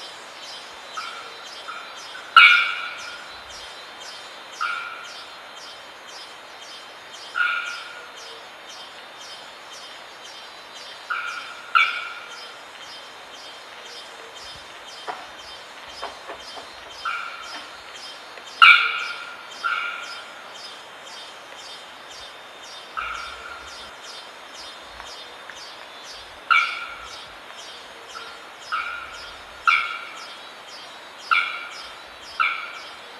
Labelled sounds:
Bearded Bellbird (Procnias averano)